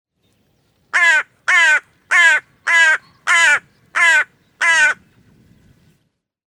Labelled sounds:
Hooded Crow (Corvus cornix)
- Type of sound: call
- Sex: male
- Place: Gmina Kampinos (near Kampinos), warszawski zachodni, mazowieckie, Poland
- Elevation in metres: 90
- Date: 2020-04-17 10:00